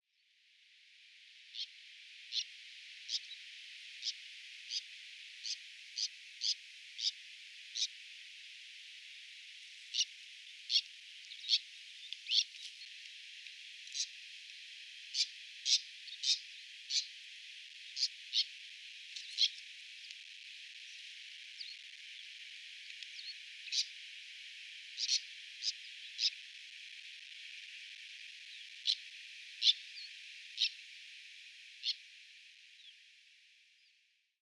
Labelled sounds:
Damara Tern (Sternula balaenarum)
- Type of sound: alarm call, call, flight call
- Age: adult
- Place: Cape Agulhas Municipality (near Struis Bay), Overberg District Municipality, Western Cape, South Africa
- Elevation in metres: 0
- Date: 2022-12-03 06:52